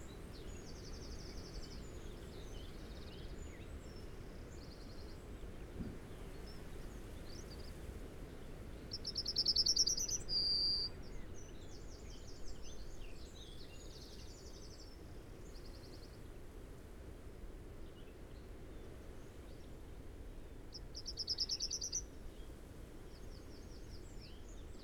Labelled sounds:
Yellowhammer (Emberiza citrinella)
- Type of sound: song